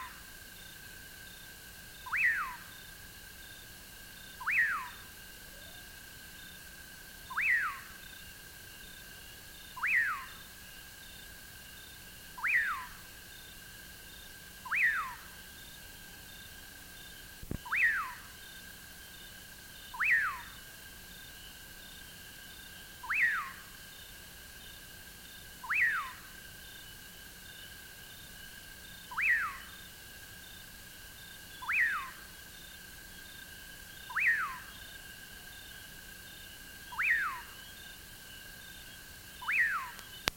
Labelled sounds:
Pauraque (Nyctidromus albicollis)
- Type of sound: song